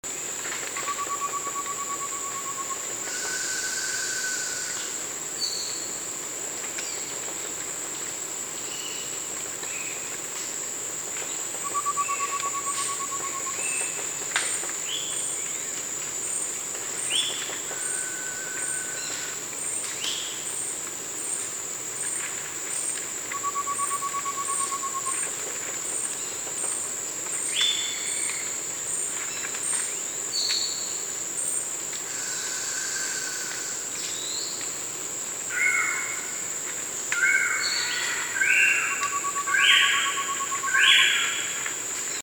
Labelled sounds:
Amazonian Pygmy Owl (Glaucidium hardyi)
- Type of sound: song
- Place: Pousada Thaimaçu. Rio São Benedito, Brazil
- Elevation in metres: 170
- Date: 2003-04-12 08:37